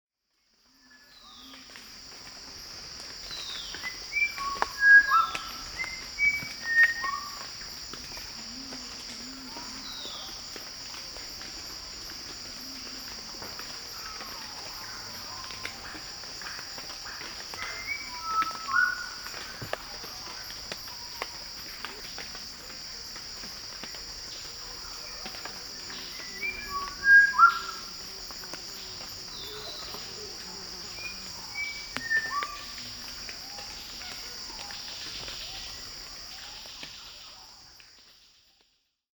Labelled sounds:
Arafura Shrikethrush (Colluricincla megarhyncha)
- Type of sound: song
- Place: near Malagufuk, Klasow Valley, Sorong, Papua Barat, Indonesia
- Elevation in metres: 100
- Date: 2019-08-19 07:30